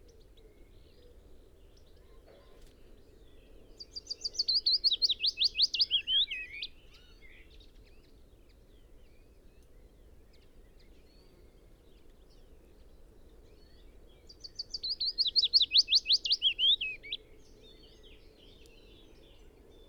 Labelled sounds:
Willow Warbler (Phylloscopus trochilus)
- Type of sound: song